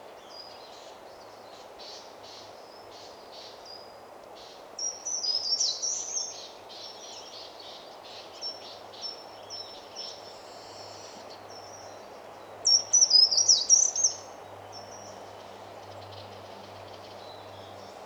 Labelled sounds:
Short-toed Treecreeper (Certhia brachydactyla)